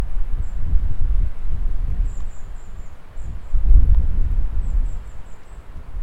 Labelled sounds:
Common Firecrest (Regulus ignicapilla)
- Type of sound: call
- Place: Baix Camp (near Riudecañas), Tarragona, Cataluña, Spain
- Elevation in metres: 480
- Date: 2020-08-23 11:00